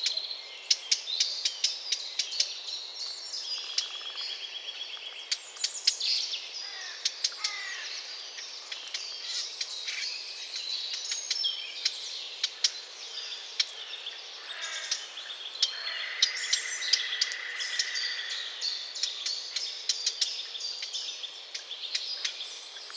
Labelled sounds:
Eurasian Blackcap (Sylvia atricapilla)